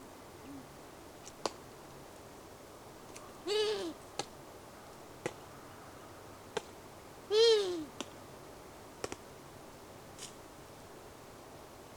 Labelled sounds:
Long-eared Owl (Asio otus)
- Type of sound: call
- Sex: female, male
- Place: Chassey, Côte-d'Or, Bourgogne-Franche-Comté, France
- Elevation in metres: 340
- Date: 2023-04-10 03:51